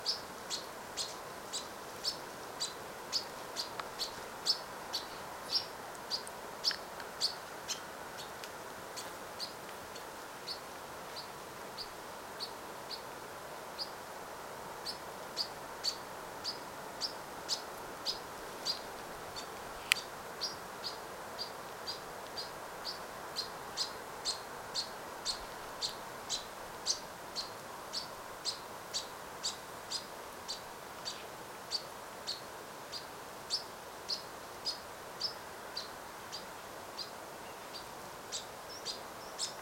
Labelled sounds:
European Pied Flycatcher (Ficedula hypoleuca)
- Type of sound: call
- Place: Sobrarbe (near Fanlo), Huesca, Aragón, Spain
- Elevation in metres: 2000
- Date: 2016-08-22 14:30